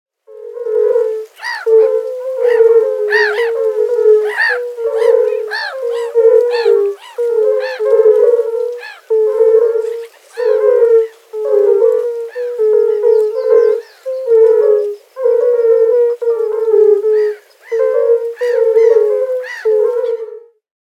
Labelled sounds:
Black-headed Gull (Chroicocephalus ridibundus)
- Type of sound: song
- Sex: female
- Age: adult
- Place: powiat grodziski, Mazowieckie, Poland
- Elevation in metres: 110
- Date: 2021-04-25 11:00
- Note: Male and female in the backround